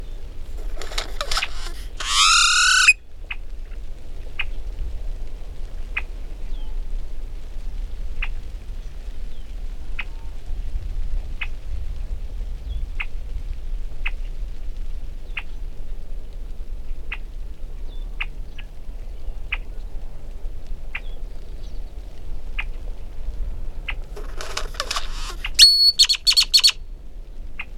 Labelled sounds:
Great-tailed Grackle (Quiscalus mexicanus)
- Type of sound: song
- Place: Lower Latham Reservoir, Colorado, United States
- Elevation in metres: 1500
- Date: 2006-05-21